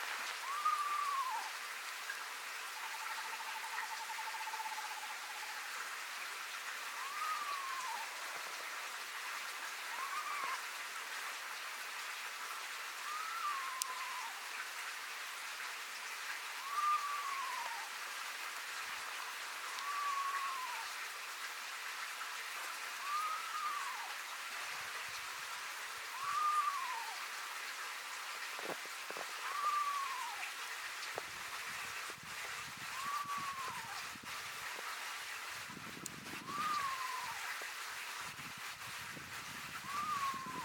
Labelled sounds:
Eastern Screech Owl (Megascops asio)
- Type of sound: song
- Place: Rist Canyon, Bellvue, Larimer County, Colorado, United States
- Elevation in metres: 1700
- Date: 2016-12-17 06:00
- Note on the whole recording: Calm but very cold, pre-dawn, responded very quickly to tape recording